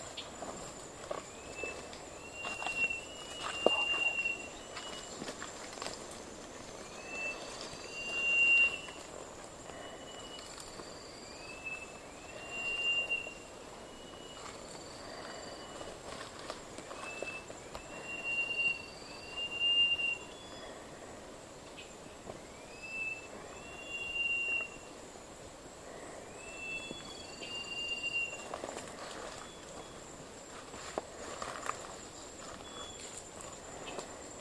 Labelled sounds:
Crossley's Vanga (Mystacornis crossleyi)
- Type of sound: call